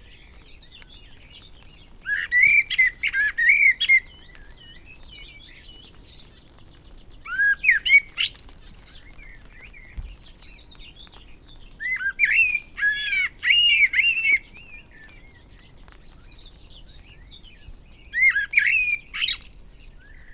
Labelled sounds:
Common Blackbird (Turdus merula)
- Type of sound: song